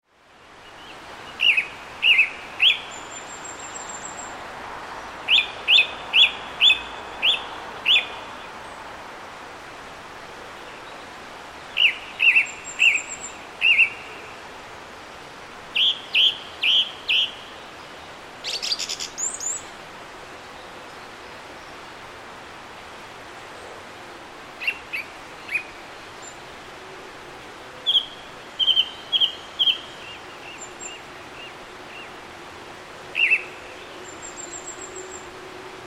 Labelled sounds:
Song Thrush (Turdus philomelos)
- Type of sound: song
- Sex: male
- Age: adult
- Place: Camiño Paraxo Bertamiráns, Ames, Galicia, Spain
- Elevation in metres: 30
- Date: 2022-01-16 09:00
- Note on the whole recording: Punto M